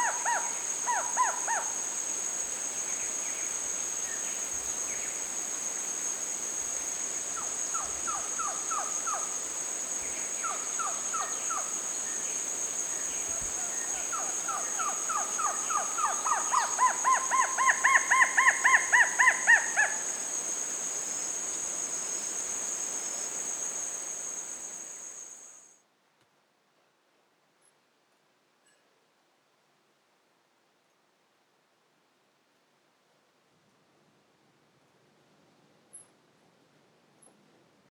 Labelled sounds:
Green-backed Trogon (Trogon viridis)
- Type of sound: song